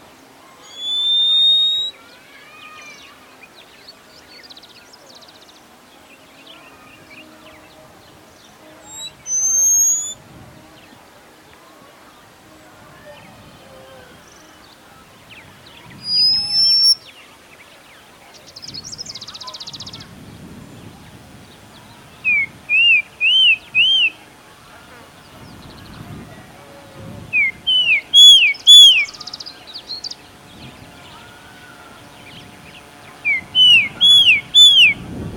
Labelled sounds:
Short-clawed Lark (Certhilauda chuana)
- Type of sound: call